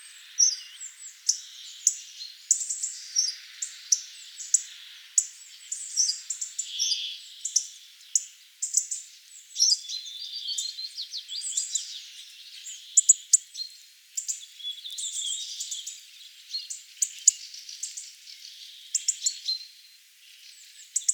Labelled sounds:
Hawfinch (Coccothraustes coccothraustes)